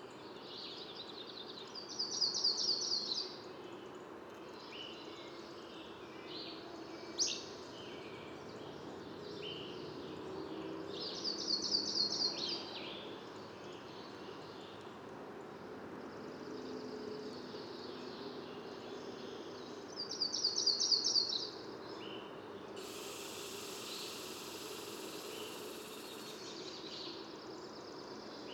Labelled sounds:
Myrtle Warbler (Setophaga coronata)
- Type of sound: song